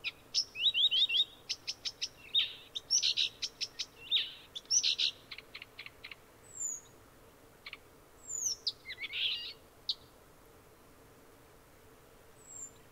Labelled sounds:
Blyth's Reed Warbler (Acrocephalus dumetorum)